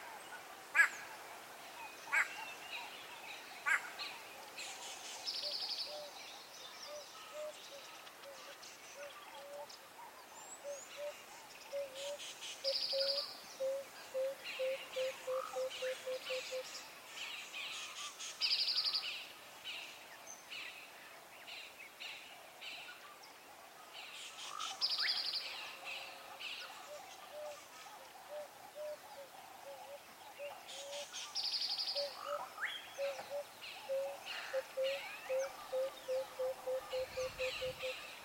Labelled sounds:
Emerald-spotted Wood Dove (Turtur chalcospilos)
- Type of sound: song